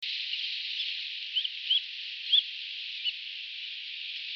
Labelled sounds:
Surfbird (Calidris virgata)
- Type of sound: call
- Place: Seaside Cove, Clatsop County, Oregon, United States
- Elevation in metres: 0
- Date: 2018-12-02 13:37